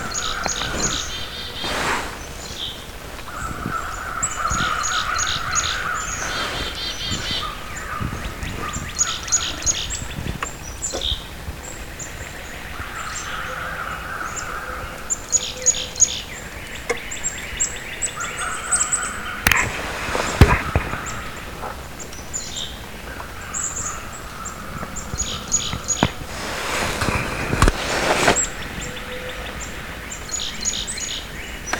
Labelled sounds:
Black-capped Chickadee (Poecile atricapillus)
- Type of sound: call
- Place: Michigan, Stinchfield Woods, United States
- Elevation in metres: 300
- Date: 2007-03-08
- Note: Other Black-capped Chickadees calling in background